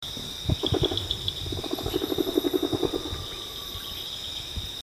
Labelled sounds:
Marail Guan (Penelope marail)
- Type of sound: drumming
- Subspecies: marail
- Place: piton de l'Armontabo, French Guiana
- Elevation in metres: 150
- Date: 2006-11-17 5:45
- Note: territorial wing-drumming performed ca.15' before dawn